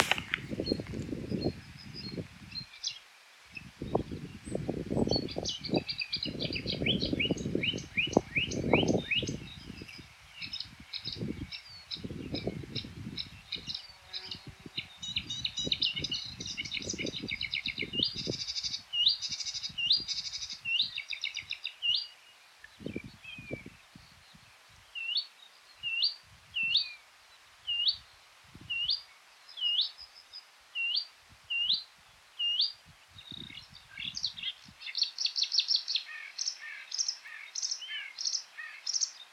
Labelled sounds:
Marsh Warbler (Acrocephalus palustris)
- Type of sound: song
- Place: Strängnäs Municipality, Södermanland County, Sweden
- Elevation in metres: 10
- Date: 2022-06-03 14:50